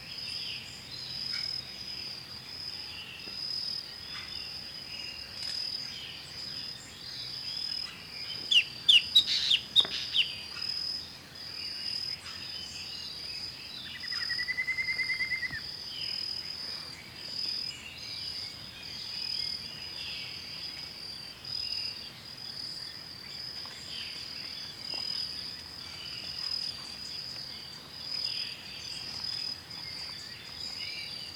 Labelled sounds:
Santa Marta Antbird (Drymophila hellmayri)
- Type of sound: song